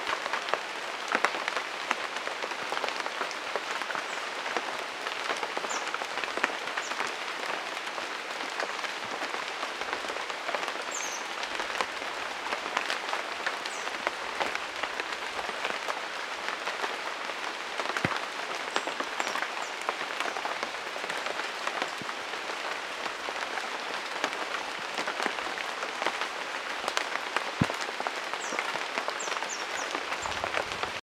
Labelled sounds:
Chapman's Bristle Tyrant (Pogonotriccus chapmani)
- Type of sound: call